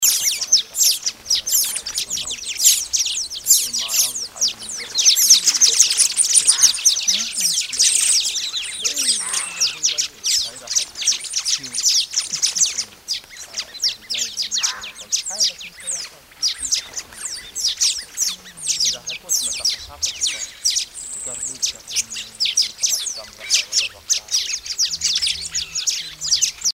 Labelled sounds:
Sakalava Weaver (Ploceus sakalava)
- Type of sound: call
- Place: Berenty Reserve, Toliara Prov., Madagascar
- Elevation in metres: 160
- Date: 2013-12-11 11:30